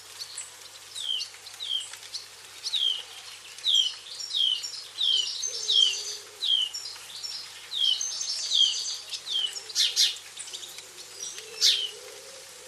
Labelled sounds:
House Sparrow (Passer domesticus)
- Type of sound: call
- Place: Pléhédel, Côtes-d'Armor, Bretagne, France
- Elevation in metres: 90
- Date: 2023-07-14 09:00